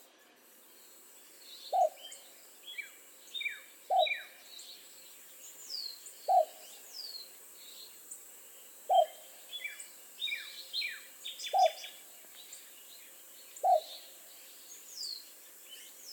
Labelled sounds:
Russet-crowned Motmot (Momotus mexicanus)
- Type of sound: call